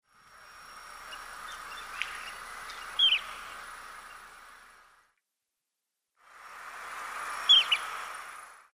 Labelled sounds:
Rufous-chested Plover (Charadrius modestus)
- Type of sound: alarm call
- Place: Jaguaruna, Jaguaruna, Santa Catarina, Brazil
- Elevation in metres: 0
- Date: 2015-05-06 13:00
- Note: Sound filtered to remove wind noise, and intervals between calls was shortened. Calls were broadcast when the bird was approached